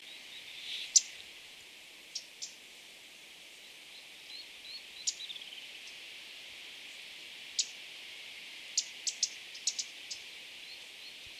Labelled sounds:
Black-crested Warbler (Myiothlypis nigrocristata)
- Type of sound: call
- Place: Llanganuco lake area, Ancash, Peru
- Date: 2008-07-25 06:00
- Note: ID certainty 100%. (Archiv. tape 532 side A track 6 seq. A)